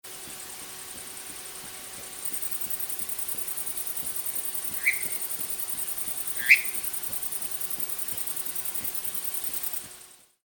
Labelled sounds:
European Nightjar (Caprimulgus europaeus)
- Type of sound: nocturnal flight call
- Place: Helsinki, Santahamina, Finland
- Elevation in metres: 10
- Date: 2021-07-28 03:27
- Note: someone bush cricket is also in the voice